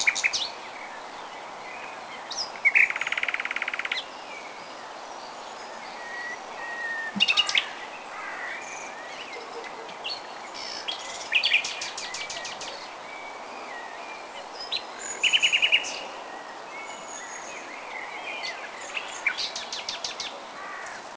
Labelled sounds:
Common Nightingale (Luscinia megarhynchos)
- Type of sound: song